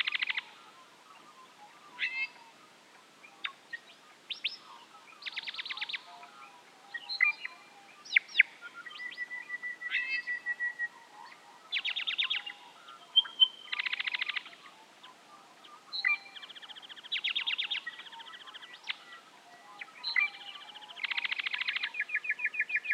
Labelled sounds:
White-fronted Honeyeater (Purnella albifrons)
- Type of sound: dawn song